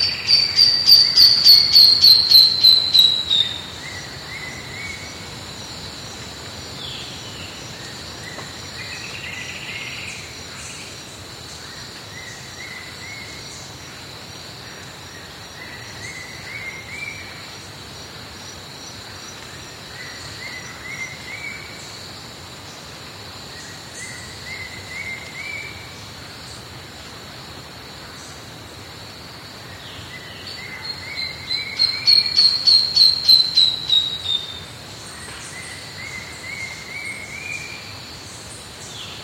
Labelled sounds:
Black-tailed Leaftosser (Sclerurus caudacutus)
- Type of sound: song